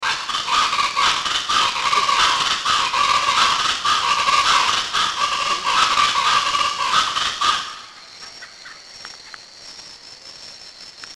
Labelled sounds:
Rufous-vented Chachalaca (Ortalis ruficauda)
- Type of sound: call
- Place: Bejuma - Carabobo state Casa Maria Lodge, Venezuela
- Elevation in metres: 700
- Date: 2011-11-30